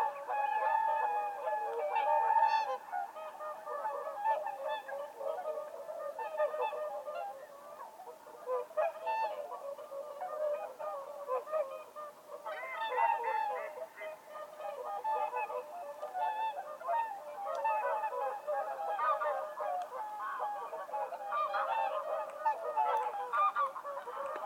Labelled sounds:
Whooper Swan (Cygnus cygnus)